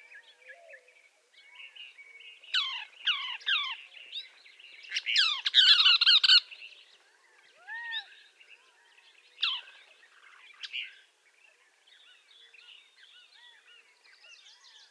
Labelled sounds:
Cassin's Kingbird (Tyrannus vociferans)
- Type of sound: call